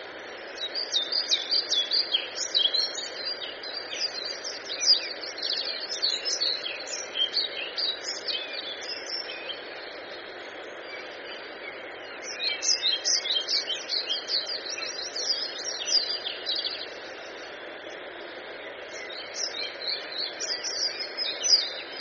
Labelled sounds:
European Pied Flycatcher (Ficedula hypoleuca)
- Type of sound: song